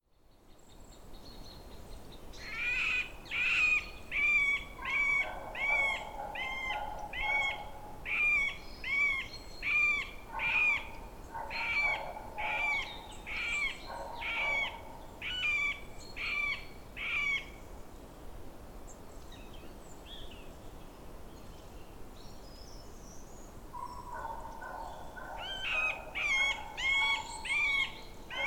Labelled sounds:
Middle Spotted Woodpecker (Dendrocoptes medius)
- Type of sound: song
- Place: Arrondissement de Poitiers (near Vouillé), Vienne, Nouvelle-Aquitaine, France
- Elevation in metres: 140
- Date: 2022-02-17 12:00